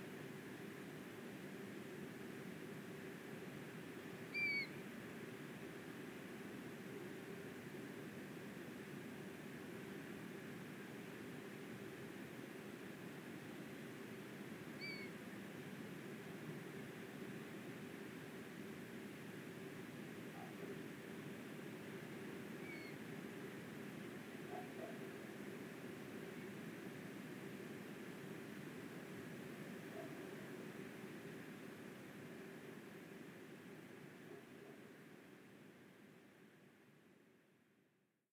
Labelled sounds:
European Golden Plover (Pluvialis apricaria)
- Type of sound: nocturnal flight call